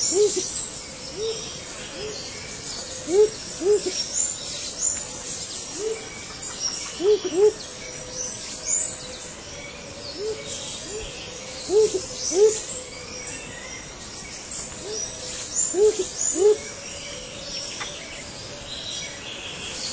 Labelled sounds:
Trinidad Motmot (Momotus bahamensis)
- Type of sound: call